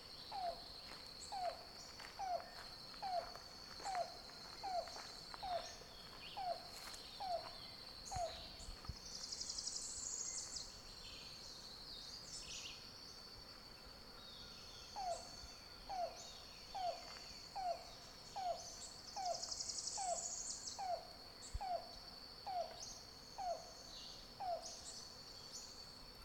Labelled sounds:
Pearly-breasted Cuckoo (Coccyzus euleri)
- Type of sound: song